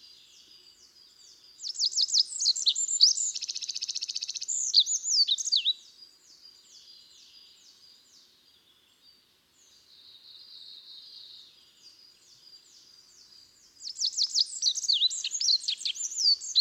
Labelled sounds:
Olive-backed Pipit (Anthus hodgsoni)
- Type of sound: song